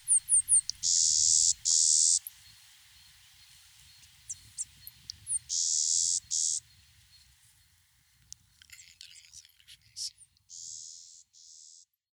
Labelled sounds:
Yellow-browed Sparrow (Ammodramus aurifrons)
- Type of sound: song